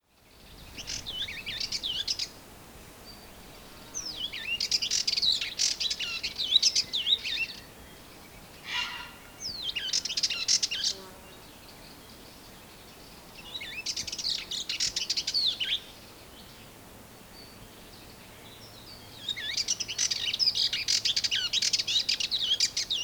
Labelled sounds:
Sardinian Warbler (Curruca melanocephala)
- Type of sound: song
- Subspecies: melanocephala
- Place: Tinja, Gouvernorat de Bizerte, Tunisia
- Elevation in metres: 50
- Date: 2016-02-03 13:05